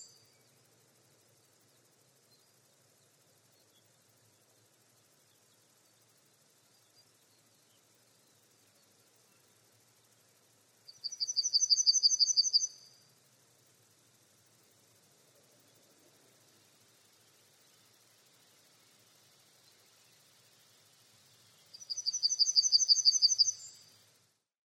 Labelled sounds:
Yellowhammer (Emberiza citrinella)
- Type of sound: song